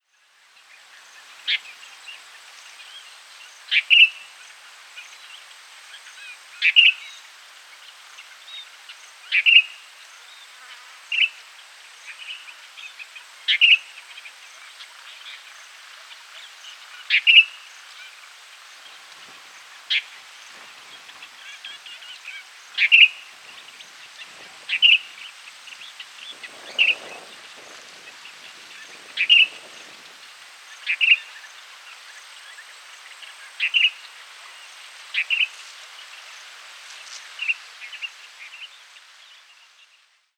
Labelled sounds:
Sooty-headed Bulbul (Pycnonotus aurigaster)
- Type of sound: song
- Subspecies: klossi
- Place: Lai Ngao (near Muang Yai), Wiang Kaen District, Chiang Rai, Thailand
- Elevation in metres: 340
- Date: 2023-05-14 17:12